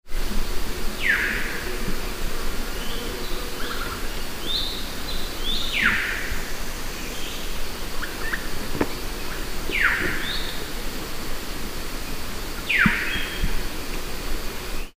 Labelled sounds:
Black-hooded Oriole (Oriolus xanthornus)
- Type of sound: call
- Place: Paya Wa northeast transect, Alaungdaw Kathapa National Park, Myanmar
- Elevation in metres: 410
- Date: 2006-09-09 10:05